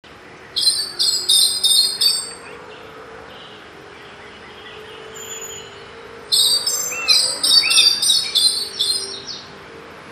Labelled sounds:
Blacksmith Thrush (Turdus subalaris)
- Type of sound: song
- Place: Goiânia -GO. Alta Floresta Eventos - Av. Samambaia Campus UFGO., Brazil
- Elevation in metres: 800
- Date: 2017-10-04 12:08